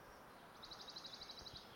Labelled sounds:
Western Bonelli's Warbler (Phylloscopus bonelli)
- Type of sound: song
- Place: Neuville-sur-Seine, Aube, Grand Est, France
- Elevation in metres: 300
- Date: 2018-06-17 06:00